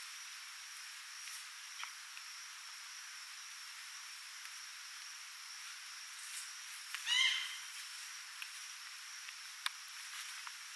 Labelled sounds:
Guianan Cock-of-the-rock (Rupicola rupicola)
- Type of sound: call